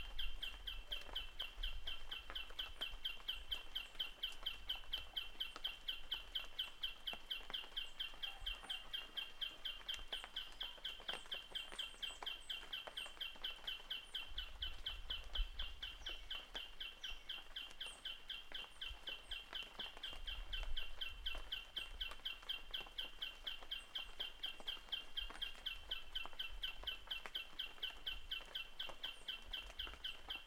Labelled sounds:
El Oro Tapaculo (Scytalopus robbinsi)